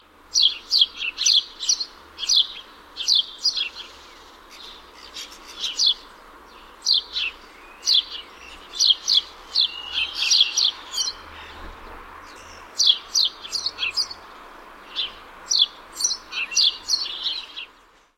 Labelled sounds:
Italian Sparrow (Passer italiae)
- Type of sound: song
- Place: Lucciana, Haute-Corse, Corse, France
- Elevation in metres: 0
- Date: 2011-04-04 07:00